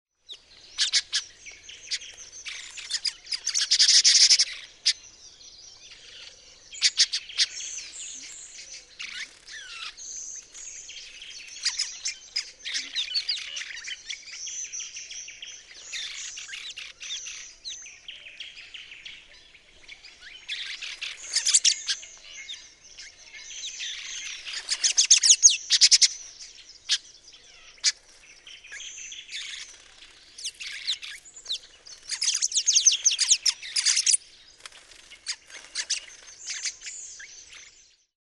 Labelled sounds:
Sakalava Weaver (Ploceus sakalava)
- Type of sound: call
- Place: Ifaty spiny forest, Toliara, Madagascar
- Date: 2012-10-17 08:00